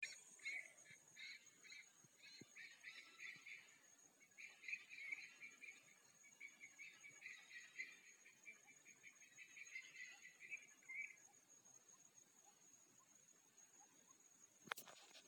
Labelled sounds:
Malabar Pied Hornbill (Anthracoceros coronatus)
- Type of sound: call
- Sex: female, male
- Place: Sunakhanda, Angul, Odisha, India
- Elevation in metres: 80
- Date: 2021-01-30 16:30